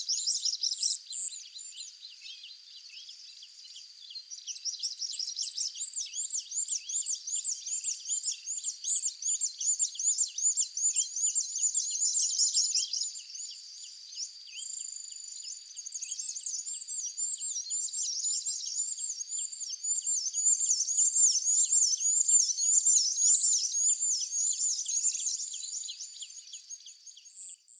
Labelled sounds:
Indochinese Bush Lark (Mirafra erythrocephala)
- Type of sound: song